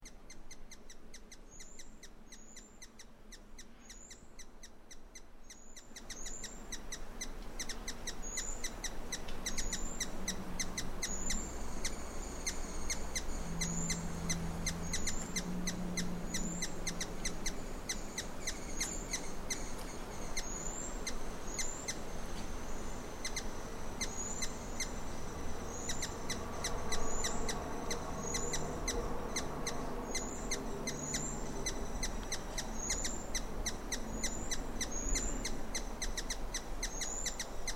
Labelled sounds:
Fiery-throated Hummingbird (Panterpe insignis)
- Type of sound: call
- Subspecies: insignis
- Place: Restaurante La Georgina, Cerro de la Muerte, San Jose, Costa Rica
- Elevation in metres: 3000
- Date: 2014-11-21 14:00
- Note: On horizontal branch 3m from ground, beside Sendero Quetzal, calling continuously